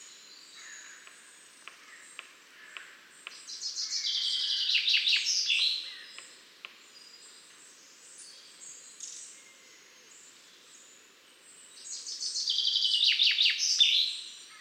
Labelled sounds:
Common Chaffinch (Fringilla coelebs)
- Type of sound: song